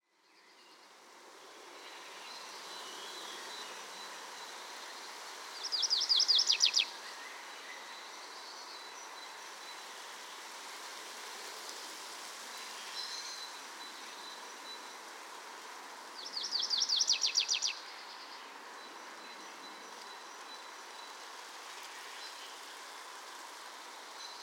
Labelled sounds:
Tree Pipit (Anthus trivialis)
- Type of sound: song
- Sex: male
- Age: adult
- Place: Jakobsberg, Järfälla Municipality, Stockholm County, Sweden
- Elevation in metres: 30
- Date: 2022-05-14 10:00
- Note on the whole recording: Male on breeding territory, not intensively singing